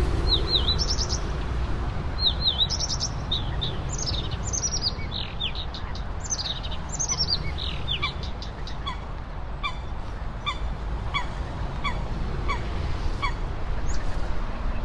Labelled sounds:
Blyth's Reed Warbler (Acrocephalus dumetorum)
- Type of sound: song